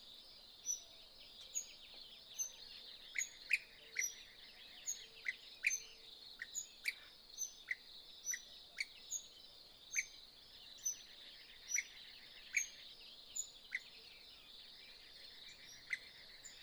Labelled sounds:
Brown-crested Flycatcher (Myiarchus tyrannulus)